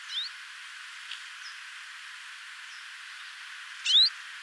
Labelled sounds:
Common Rosefinch (Carpodacus erythrinus)
- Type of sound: call
- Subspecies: grebnitskii
- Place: Baikal Ringing Station, Tankhoy, Irkutsk, Russian Federation
- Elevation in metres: 440
- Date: 2018-05-20 06:26